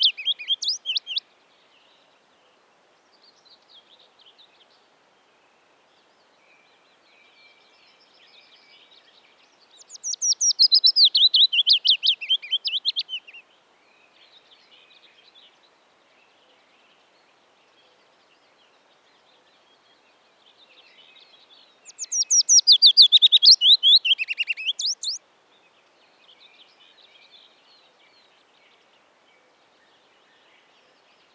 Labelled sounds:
Willow Warbler (Phylloscopus trochilus)
- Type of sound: song